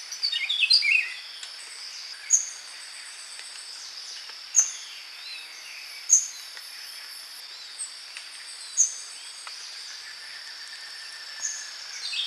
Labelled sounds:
Buff-throated Saltator (Saltator maximus)